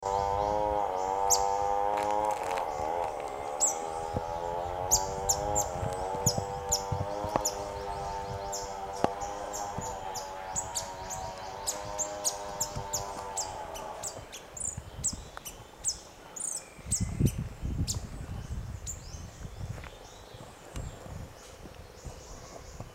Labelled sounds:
Striped Flowerpecker (Dicaeum aeruginosum)
- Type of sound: song
- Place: Penablanca, Luzon, Philippines
- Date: 2008-02-16